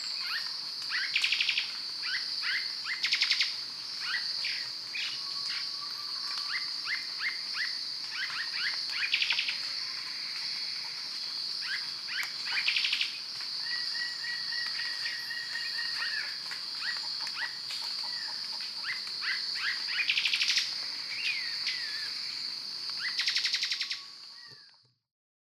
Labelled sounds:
Bluish-slate Antshrike (Thamnomanes schistogynus)
- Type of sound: call